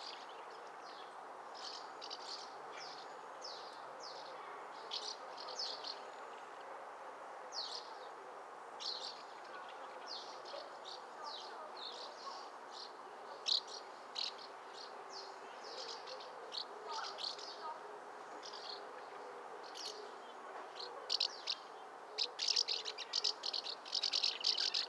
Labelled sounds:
Common House Martin (Delichon urbicum)
- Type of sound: flight call